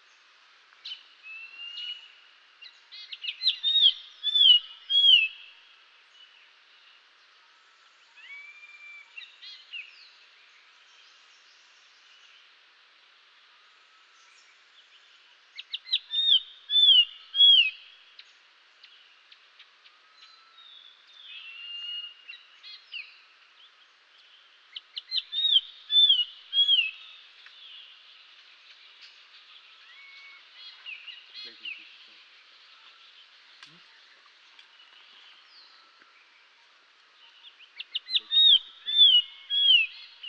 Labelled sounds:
Black-winged Cuckooshrike (Lalage melaschistos)
- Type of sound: song